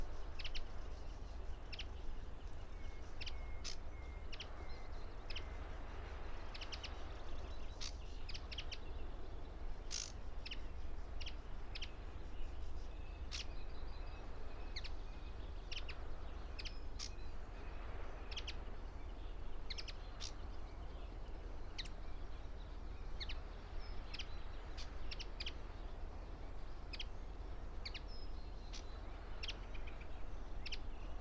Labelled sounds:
Common Linnet (Linaria cannabina)
- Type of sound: flight call
- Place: Five Mile Point, Ireland
- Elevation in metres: 0
- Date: 2021-06-01 06:30